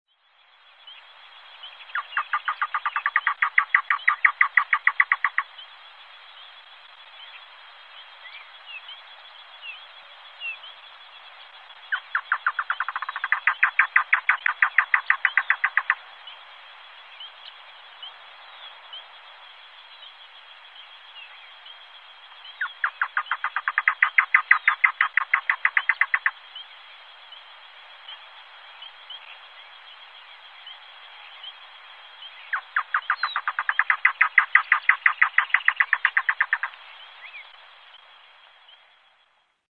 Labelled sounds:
Chotoy Spinetail (Schoeniophylax phryganophilus)
- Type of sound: song
- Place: Perdices, Gualeguaychu, Entre Rios, Argentina
- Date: 2001-02-12